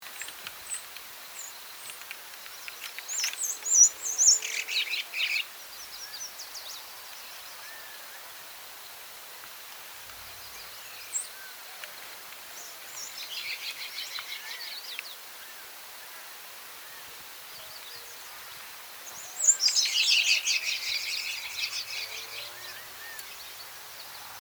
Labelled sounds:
Abert's Towhee (Melozone aberti)
- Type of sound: call, duet
- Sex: female, male
- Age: juvenile
- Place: Warm Springs Natural Area, Clark County, Nevada, United States
- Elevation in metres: 550
- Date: 2019-04-28 09:00
- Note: about 30ft away in a mixed quail bush and mesquite